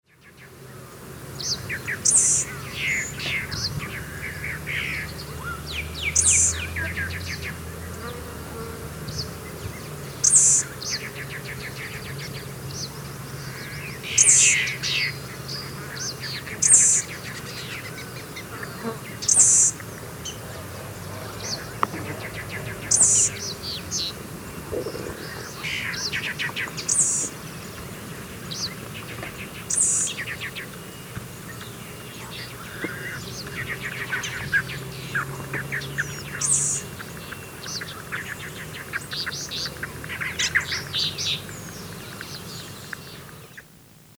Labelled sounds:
Crimson-breasted Finch (Rhodospingus cruentus)
- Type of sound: song
- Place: Guayas: 3 km E Pacoa Beach, Ecuador
- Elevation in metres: 10
- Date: 2002-03-10